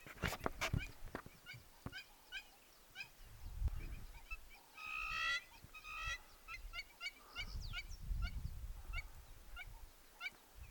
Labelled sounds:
Hamerkop (Scopus umbretta)
- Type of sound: call
- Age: adult
- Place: Garingboom reserviour area, Springfontein, South Africa
- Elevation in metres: 1400
- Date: 2024-02-14 07:30